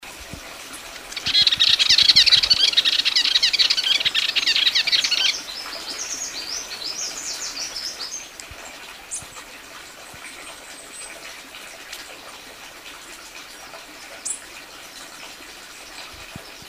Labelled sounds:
Scarlet-bellied Mountain Tanager (Anisognathus igniventris)
- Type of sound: song
- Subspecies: ignicrissa
- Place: Las Palmas, Peru
- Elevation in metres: 2800
- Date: 2008-09-21 06:00